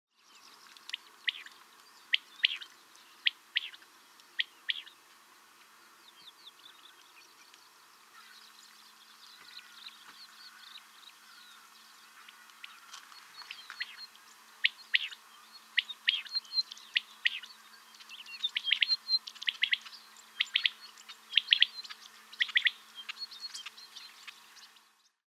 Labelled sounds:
Common Quail (Coturnix coturnix)
- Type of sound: song
- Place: South of Swellendam, Western Cape, South Africa
- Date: 2017-09-27 09:30
- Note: Unusual song